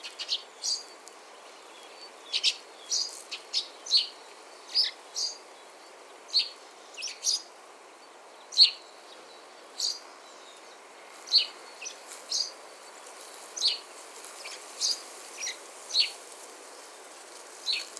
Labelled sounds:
Eurasian Tree Sparrow (Passer montanus)